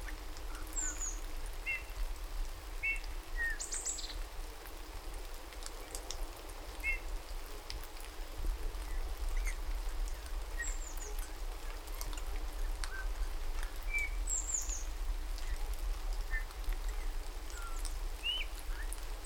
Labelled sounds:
Eurasian Bullfinch (Pyrrhula pyrrhula)
- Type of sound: song